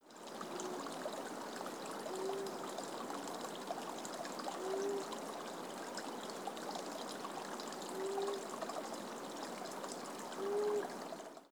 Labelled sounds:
Long-eared Owl (Asio otus)
- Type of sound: song
- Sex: male
- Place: Sainte-Colombe-sur-Guette, Aude, Occitanie, France
- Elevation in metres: 1200
- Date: 2021-02-27 19:00